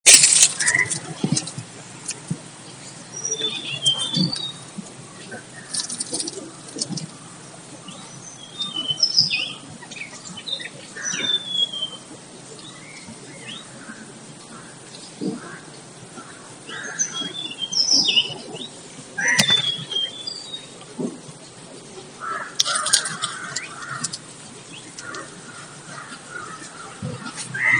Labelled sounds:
Tickell's Blue Flycatcher (Cyornis tickelliae)
- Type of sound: duet, song
- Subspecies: tickelliae
- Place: Payyavoor, Kannur, Kerala, India
- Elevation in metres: 80
- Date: 2024-04-12 05:00